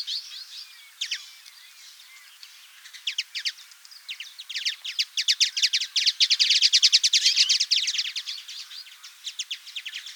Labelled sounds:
Twite (Linaria flavirostris)
- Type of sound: call